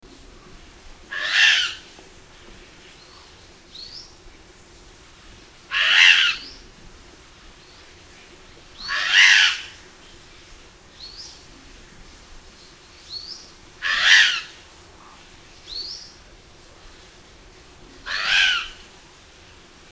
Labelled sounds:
Lidth's Jay (Garrulus lidthi)
- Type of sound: call
- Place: Kinsakubaru, Amami-Oshima, Kagoshima Prefecture, Japan
- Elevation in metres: 320
- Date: 2013-12-13 09:50
- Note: natural vocalization; calls from one of a pair moving high through dense primary forest